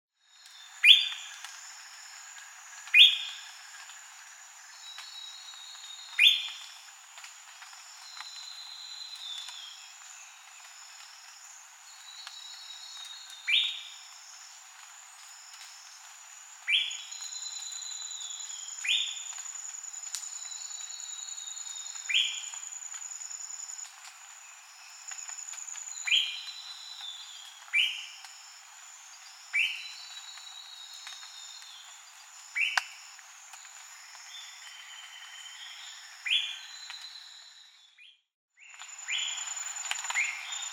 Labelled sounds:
Blue-backed Manakin (Chiroxiphia pareola)
- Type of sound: call, song
- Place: Mont Grand Matoury - Matoury, French Guiana
- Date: 2010-06-06 06:45